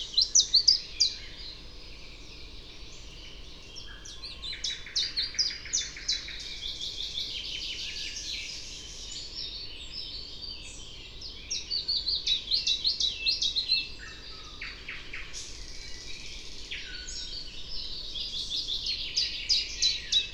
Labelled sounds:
Common Chiffchaff (Phylloscopus collybita)